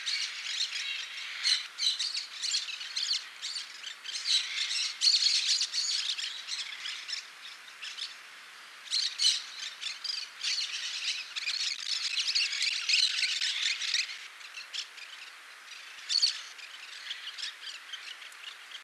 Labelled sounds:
Cliff Parakeet (Myiopsitta luchsi)